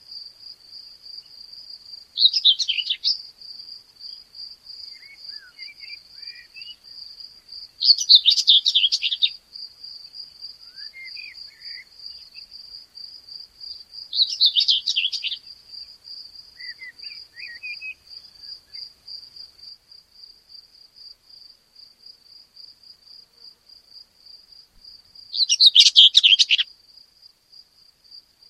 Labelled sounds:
Common Whitethroat (Curruca communis)
- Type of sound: song